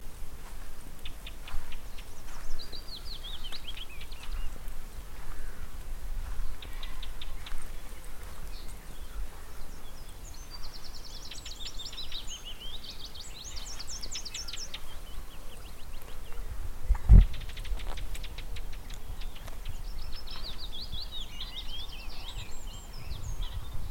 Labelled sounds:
Ring Ouzel (Turdus torquatus)
- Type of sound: call
- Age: adult
- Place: Great Britain, Norfolk, England, United Kingdom
- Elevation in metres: 20
- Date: 2020-04-25 09:00